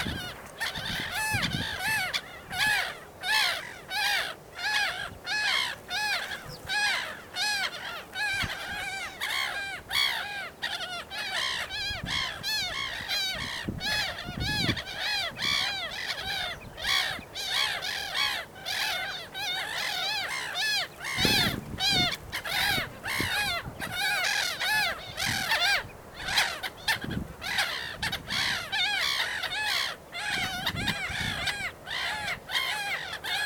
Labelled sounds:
Black-headed Gull (Chroicocephalus ridibundus)
- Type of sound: call